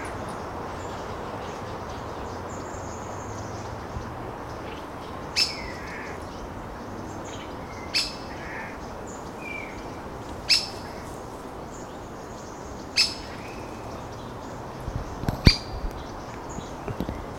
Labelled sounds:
Squirrel Cuckoo (Piaya cayana)
- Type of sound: call